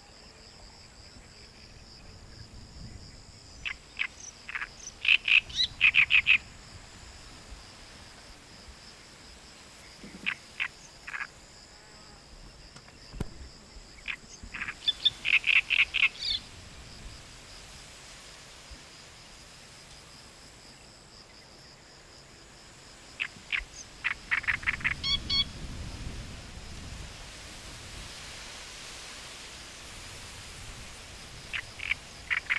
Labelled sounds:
Great Reed Warbler (Acrocephalus arundinaceus)
- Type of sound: song